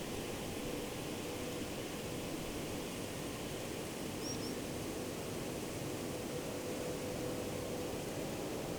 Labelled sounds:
Common Sandpiper (Actitis hypoleucos)
- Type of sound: nocturnal flight call
- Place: Moeskroen, Henegouwen, Waals Gewest, Belgium
- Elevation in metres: 30
- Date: 2020-04-25 03:52